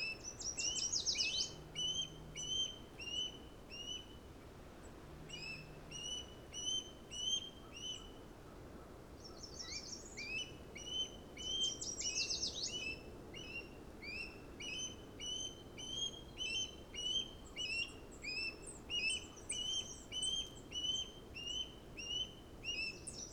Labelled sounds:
Western Osprey (Pandion haliaetus)
- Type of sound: call